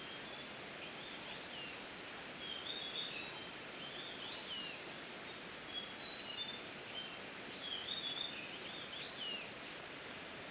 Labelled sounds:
Grey-hooded Warbler (Phylloscopus xanthoschistos)
- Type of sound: call, song
- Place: Dzuleke, Kohima, Nagaland, India
- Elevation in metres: 1800
- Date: 2016-05-12 05:30
- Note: Recorded at a 6-years old fallow site after slash and burn cultivation